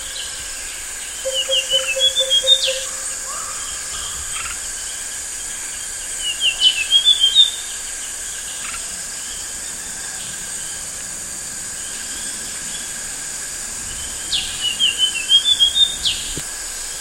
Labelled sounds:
Pale Blue Flycatcher (Cyornis unicolor)
- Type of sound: song
- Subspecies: cyanopolia
- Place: Panti Bird Sanctuary, Johor, Malaysia
- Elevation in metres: 30
- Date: 2014-06-26 07:30